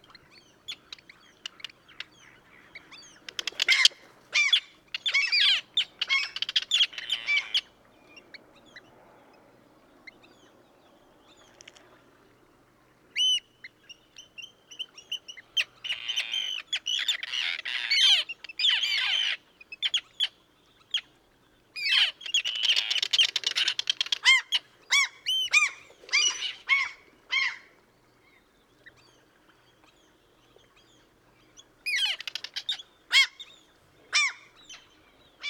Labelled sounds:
Common Gull (Larus canus)